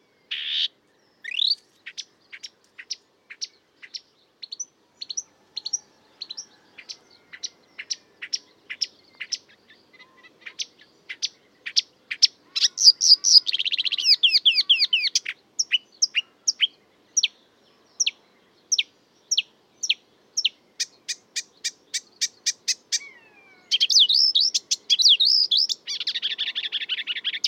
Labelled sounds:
Marsh Warbler (Acrocephalus palustris)
- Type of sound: song
- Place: Wageningen, Wageningen, Gelderland, Netherlands
- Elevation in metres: 10
- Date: 2017-06-10 06:00